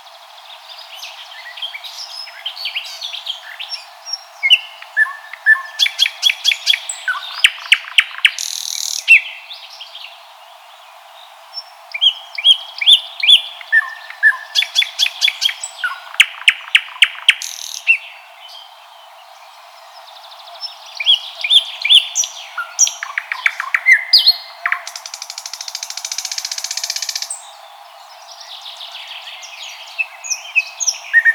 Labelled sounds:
Thrush Nightingale (Luscinia luscinia)
- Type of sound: song